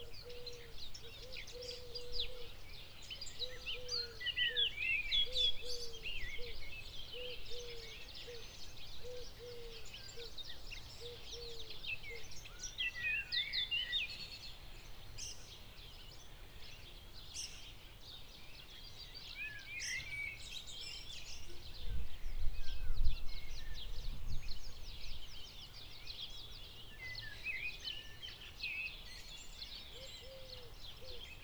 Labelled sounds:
Eurasian Collared Dove (Streptopelia decaocto)
- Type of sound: song